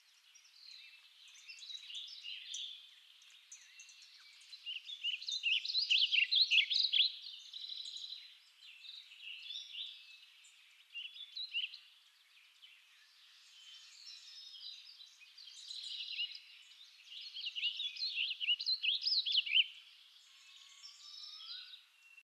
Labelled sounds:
Warbling Vireo (Vireo gilvus)
- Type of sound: song